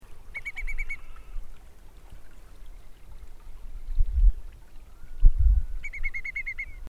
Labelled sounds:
Eurasian Whimbrel (Numenius phaeopus)
- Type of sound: flight call
- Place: Scousburgh, Shetland Islands, Scotland, United Kingdom
- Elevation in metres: 20
- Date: 2022-05-03 08:30
- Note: Calls from migrant flying over